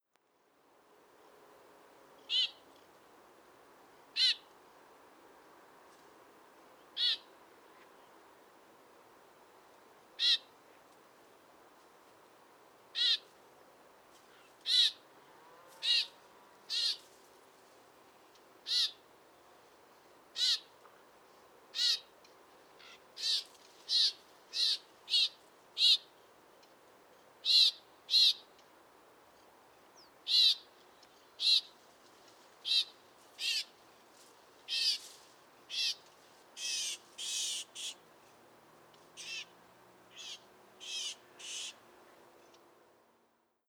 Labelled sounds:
Great Reed Warbler (Acrocephalus arundinaceus)
- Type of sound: begging call
- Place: Aardlapalu, Kastre Rural Municipality, Tartu maakond, Estonia
- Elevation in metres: 30
- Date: 2022-08-08 06:30